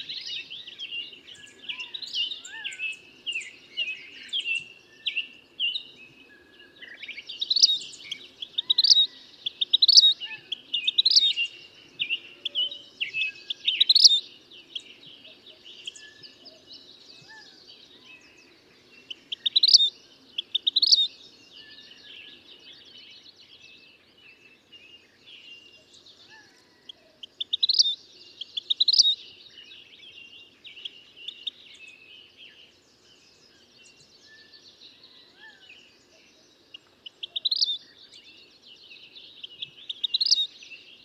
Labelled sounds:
Vermilion Flycatcher (Pyrocephalus obscurus)
- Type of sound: dawn song